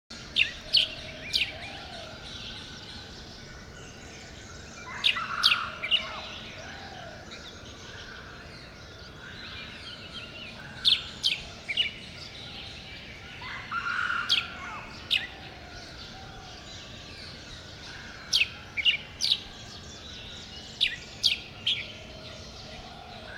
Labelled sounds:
Yellow-throated Sparrow (Gymnoris xanthocollis)
- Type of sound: call, song
- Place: Karwapani-Asarori Fireline, Dehradun, Uttarakhand, India
- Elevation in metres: 600
- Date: 2019-04-14 08:30